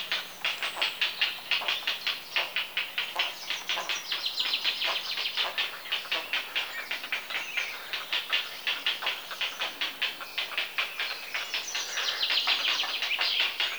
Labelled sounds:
Grey Heron (Ardea cinerea)